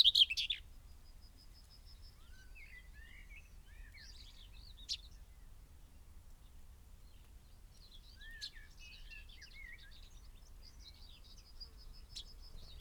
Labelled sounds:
Common Whitethroat (Curruca communis)
- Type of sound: song